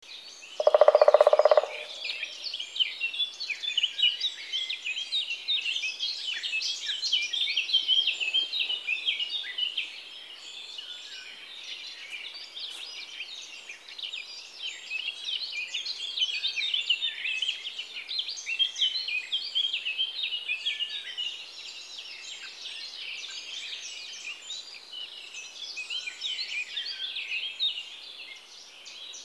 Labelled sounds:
Black Woodpecker (Dryocopus martius)
- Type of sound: call, drumming, flight call
- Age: adult
- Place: Kirchberg b. Niederrottweil (near Vogtsburg im Kaiserstuhl), Breisgau-Hochschwarzwald, Freiburg, Baden-Württemberg, Germany
- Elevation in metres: 190
- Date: 2020-05-20 09:30
- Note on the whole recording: low voice in 01:25 so called "Dohlenruf" of Dryocopus martius. See also XC580573 and XC580574